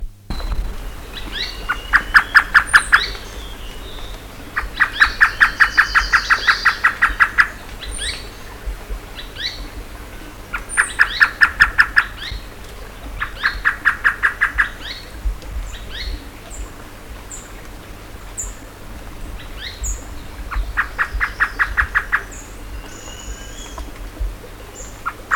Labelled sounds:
Blackish Tapaculo (Scytalopus latrans)
- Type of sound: call
- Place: Ecuador
- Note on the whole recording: long series of calling. Habitat: Montane forest (>1000 m asl), Roadside. Ref: CR01B595